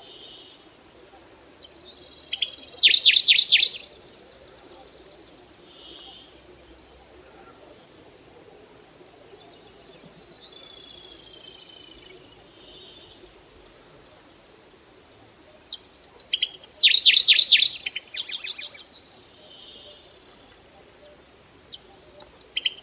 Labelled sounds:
Middendorff's Grasshopper Warbler (Helopsaltes ochotensis)
- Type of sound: song